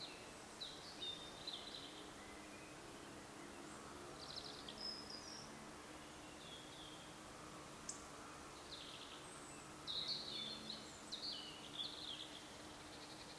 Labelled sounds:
Wood Warbler (Phylloscopus sibilatrix)
- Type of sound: song